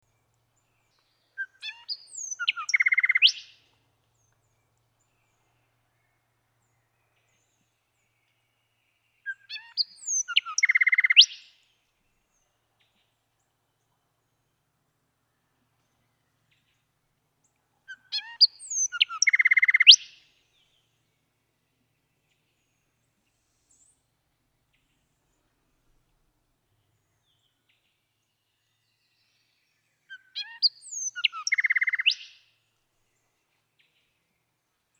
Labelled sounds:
Sinaloa Wren (Thryophilus sinaloa)
- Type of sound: song
- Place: Cerro La Bufa, San Sebastián del Oeste, Jalisco, Mexico
- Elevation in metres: 2500
- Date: 2015-05-26 07:40
- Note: natural vocalization; songs from a bird moving near the ground in dense roadside scrub surrounded by fairly open pine-oak woodland